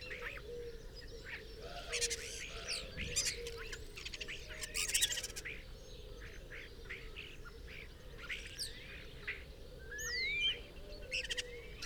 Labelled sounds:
Common Starling (Sturnus vulgaris)